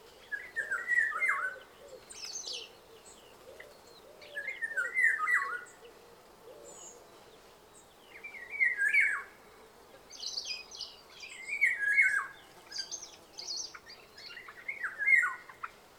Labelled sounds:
Eurasian Golden Oriole (Oriolus oriolus)